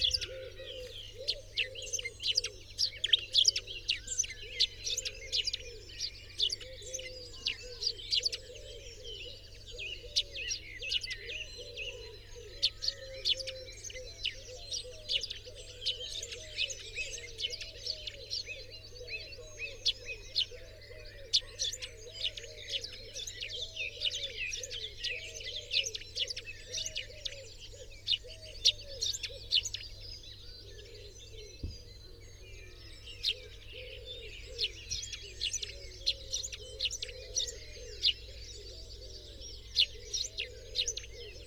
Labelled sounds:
Eurasian Tree Sparrow (Passer montanus)
- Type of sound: call